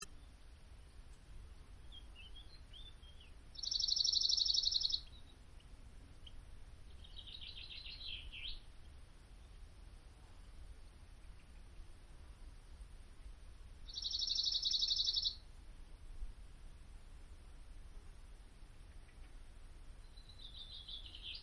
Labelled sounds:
Cirl Bunting (Emberiza cirlus)
- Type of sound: song
- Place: Bosa, Provincia di Oristano, Sardegna, Italy
- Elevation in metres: 650
- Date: 2016-07-05 11:30